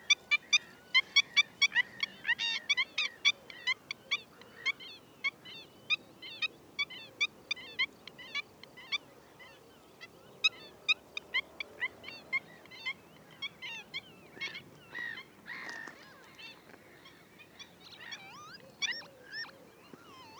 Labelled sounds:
Black-winged Stilt (Himantopus himantopus)
- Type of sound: call